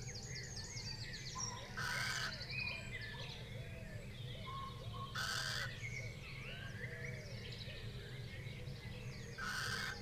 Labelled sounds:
Little Owl (Athene noctua)
- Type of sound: call